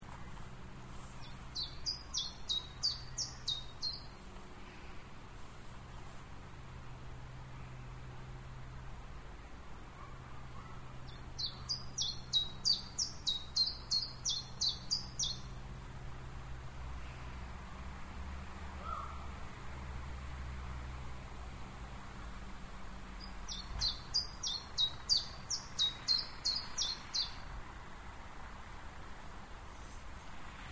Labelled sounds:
Common Chiffchaff (Phylloscopus collybita)
- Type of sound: song
- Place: Cromvliet, Rijswijk, ZH, Netherlands
- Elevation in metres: -3
- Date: 2009-07-12 10:00